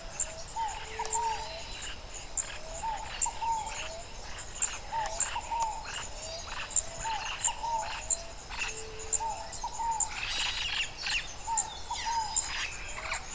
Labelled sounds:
Scaled Dove (Columbina squammata)
- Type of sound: song
- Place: Peninsula de Araya, Sucre, Venezuela
- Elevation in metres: 0
- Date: 2003-07-28 07:00
- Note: ID certainty 100%. (Archiv. tape 172 side B track 22 seq. B)